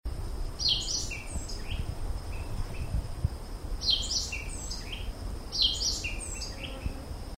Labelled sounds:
Orange-billed Nightingale-Thrush (Catharus aurantiirostris)
- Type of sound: song
- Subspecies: clarus
- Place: Barranca de Huentitán, Guadalajara, Jalisco, Mexico
- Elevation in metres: 1400
- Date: 2015-07-29 16:30